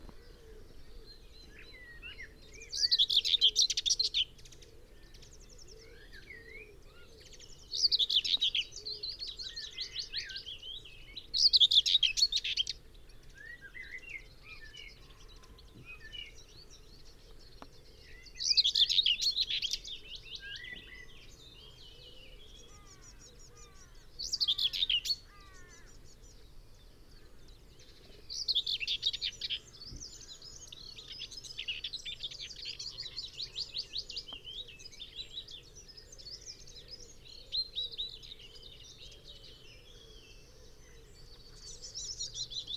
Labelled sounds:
Common Whitethroat (Curruca communis)
- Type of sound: song
- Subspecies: communis
- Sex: male
- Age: adult
- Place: Ryedale District (near West Lutton), North Yorkshire, England, United Kingdom
- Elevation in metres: 90
- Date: 2022-05-07 07:09